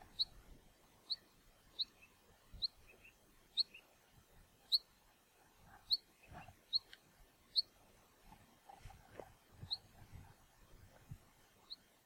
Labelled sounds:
Long-tailed Rosefinch (Carpodacus sibiricus)
- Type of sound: call
- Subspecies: ussuriensis
- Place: Muraviovka Park, Russian Federation
- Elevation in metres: 125
- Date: 2013-03-23 17:00